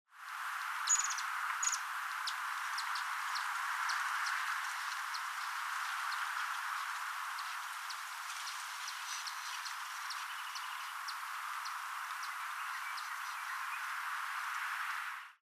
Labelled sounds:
Lucifer Sheartail (Calothorax lucifer)
- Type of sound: call
- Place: Laguna Meadows Trail, Big Bend National Park, Brewster Co., Texas, United States
- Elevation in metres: 2000
- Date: 2011-06-20 17:32